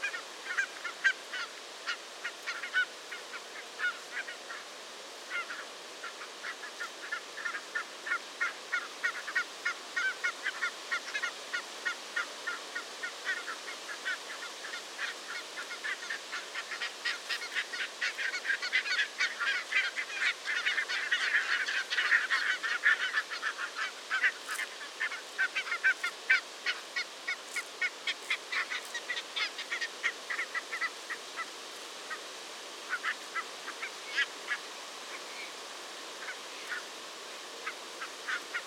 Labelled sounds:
Barnacle Goose (Branta leucopsis)
- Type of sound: call